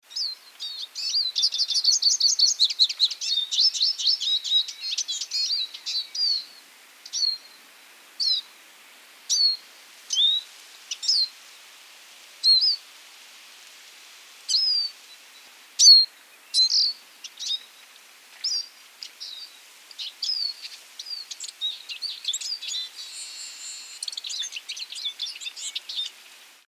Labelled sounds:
Eurasian Siskin (Spinus spinus)
- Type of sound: song
- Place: Vågsøy, Sogn og Fjordane, Norway
- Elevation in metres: 0
- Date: 2018-05-22